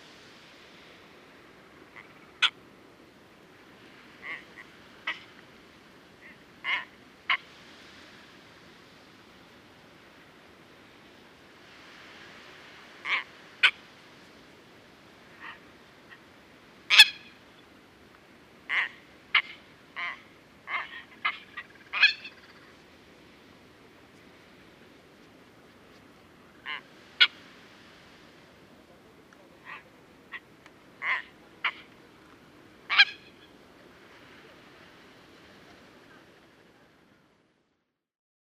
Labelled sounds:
Red-tailed Tropicbird (Phaethon rubricauda)
- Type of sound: call